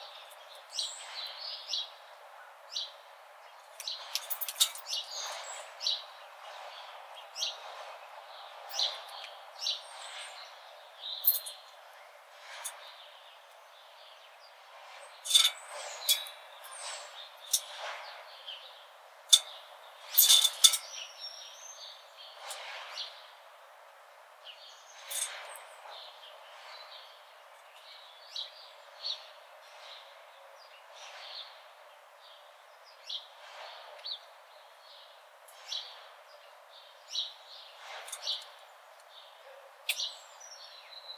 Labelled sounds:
House Sparrow (Passer domesticus)